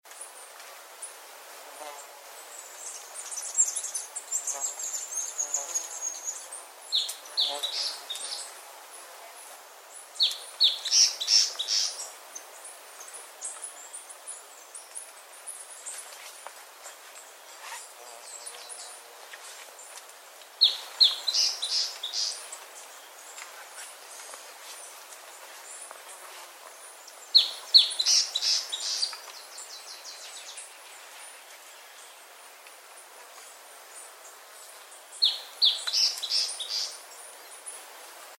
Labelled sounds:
Streak-headed Antbird (Drymophila striaticeps)
- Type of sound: song
- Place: Napo, Guacamayos ridge, Ecuador
- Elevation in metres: 2300
- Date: 2012-12-26 10:00